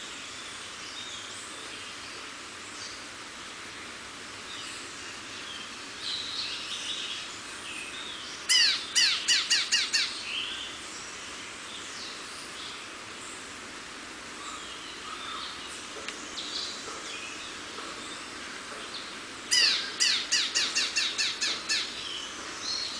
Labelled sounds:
Grey-hooded Flycatcher (Mionectes rufiventris)
- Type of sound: song